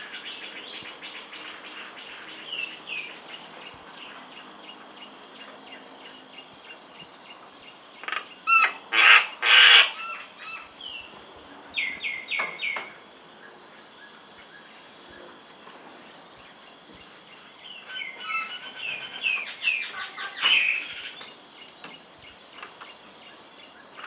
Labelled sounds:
Common Myna (Acridotheres tristis)
- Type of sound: song